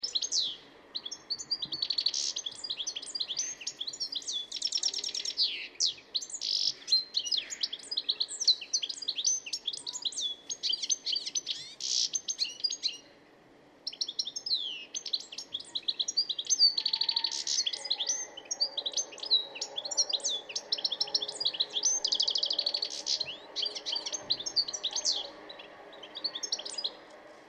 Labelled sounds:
European Goldfinch (Carduelis carduelis)
- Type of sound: song
- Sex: male
- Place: Genoa (near Genova), Città Metropolitana di Genova, Liguria, Italy
- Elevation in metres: 140
- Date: 2022-03-27 11:00